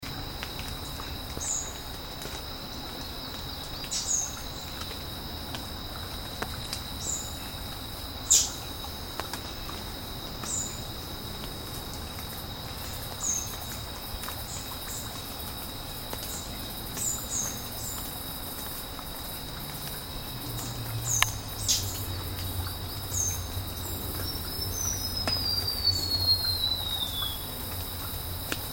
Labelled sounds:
White-rimmed Warbler (Myiothlypis leucoblephara)
- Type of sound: song
- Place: Piracaia, São Paulo, Brazil
- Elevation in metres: 850
- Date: 2014-04-02 06:00